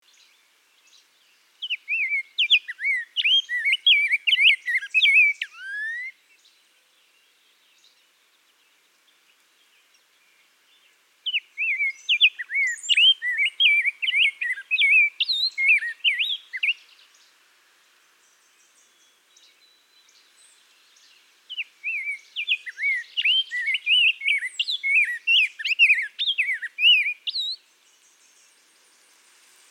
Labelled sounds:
Rose-breasted Grosbeak (Pheucticus ludovicianus)
- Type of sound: song
- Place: Grey Cloud Dunes SNA, Washington, Minnesota, United States
- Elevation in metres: 220
- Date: 2013-05-25 6:20
- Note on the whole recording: Unfortunate airplane in background